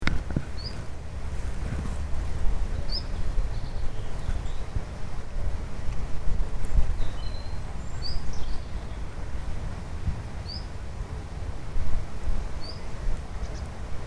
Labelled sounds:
Common Chiffchaff (Phylloscopus collybita)
- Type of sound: call
- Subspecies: tristis
- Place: North Lincolnshire, England, United Kingdom
- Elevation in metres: 0
- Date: 2019-01-05 10:30
- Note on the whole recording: Unmodified in brambles and low vegetation by sewage works bird alone not in tit flocks or with Common Chiffchaff